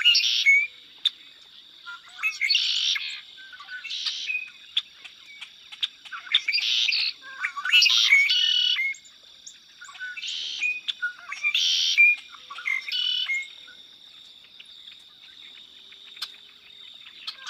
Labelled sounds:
Red-winged Blackbird (Agelaius phoeniceus)